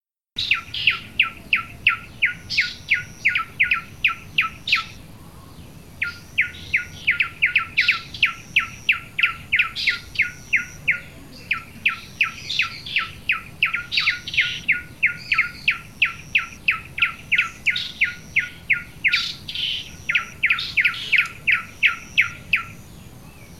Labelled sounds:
Pin-striped Tit-Babbler (Mixornis gularis)
- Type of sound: call
- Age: adult
- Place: Hin Tok, Mueang Nakhon Si Thammarat District, Chang Wat Nakhon Si Thammarat, Thailand
- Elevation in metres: 950
- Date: 2020-12-12 07:30